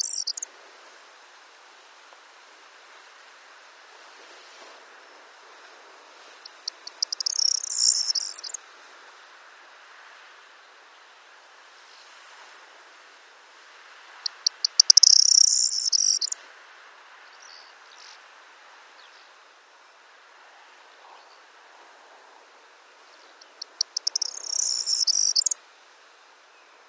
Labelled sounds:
Corn Bunting (Emberiza calandra)
- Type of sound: song